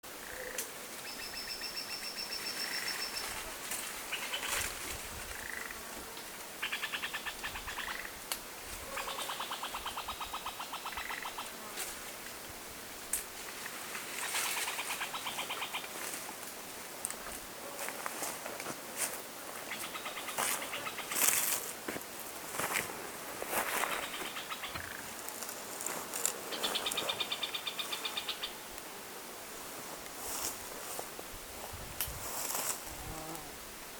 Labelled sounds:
White-backed Woodpecker (Dendrocopos leucotos)
- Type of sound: call
- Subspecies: lilfordi
- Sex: female
- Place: Abchasia, Pizunda, Georgia
- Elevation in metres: 80
- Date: 2014-08-20 16:30